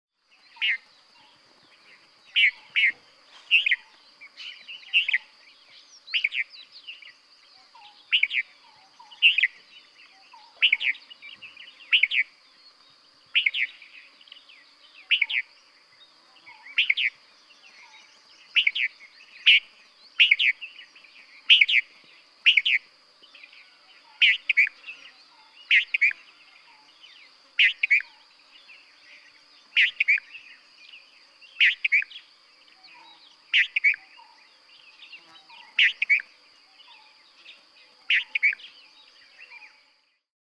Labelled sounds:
Red-vented Bulbul (Pycnonotus cafer)
- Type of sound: song
- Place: Corbett NP, Uttaranchal, India
- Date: 2019-04-09 17:30